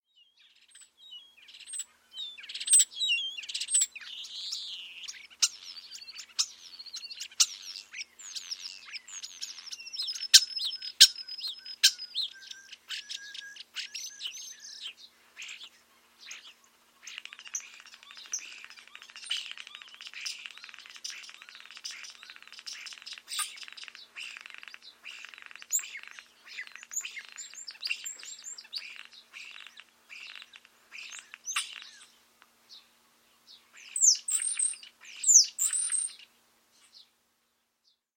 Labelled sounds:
Common Starling (Sturnus vulgaris)
- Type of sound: song
- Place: Håa, Levanger, Nord-Trøndelag, Norway
- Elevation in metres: 10
- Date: 2018-05-02 15:00